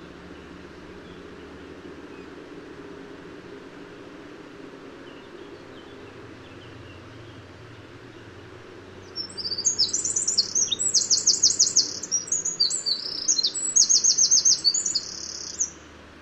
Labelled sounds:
Eurasian Wren (Troglodytes troglodytes)
- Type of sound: song